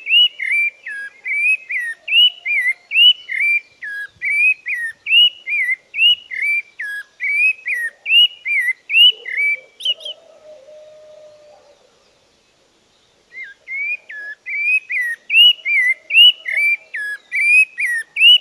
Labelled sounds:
Rufous-bellied Thrush (Turdus rufiventris)
- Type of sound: song